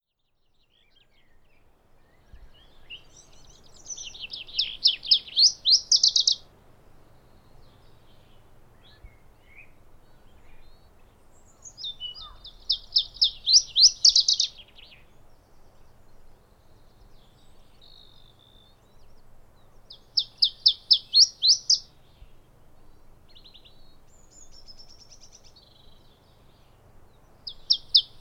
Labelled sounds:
Iberian Chiffchaff (Phylloscopus ibericus)
- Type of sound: song
- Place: Little Treleaver, The Lizard, Cornwall, United Kingdom
- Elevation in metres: 80
- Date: 2016-04-30 16:30